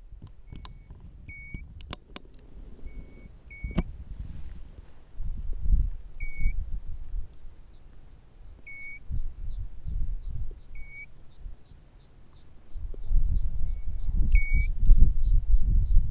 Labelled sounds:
European Golden Plover (Pluvialis apricaria)
- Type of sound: alarm call